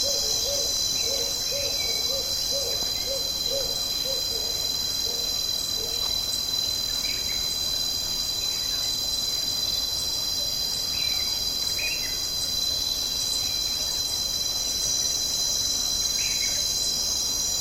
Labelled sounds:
Narina Trogon (Apaloderma narina)
- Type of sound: song